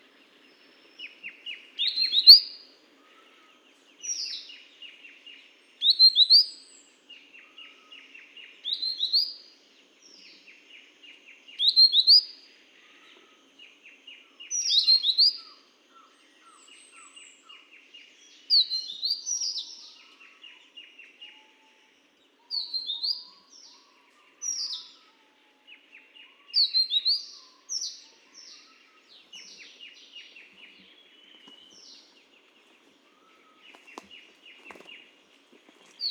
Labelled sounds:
Grey-headed Canary-flycatcher (Culicicapa ceylonensis)
- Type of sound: song
- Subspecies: calochrysea
- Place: Baihualing, Gaoligong Shan, Yunnan, China
- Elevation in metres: 1700
- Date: 2014-05-19 08:30